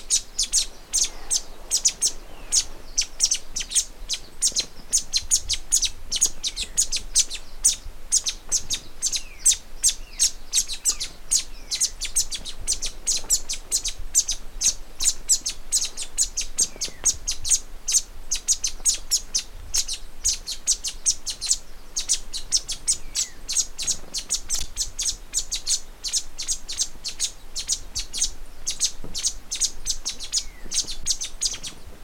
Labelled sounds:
Rufous Wren (Cinnycerthia unirufa)
- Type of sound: call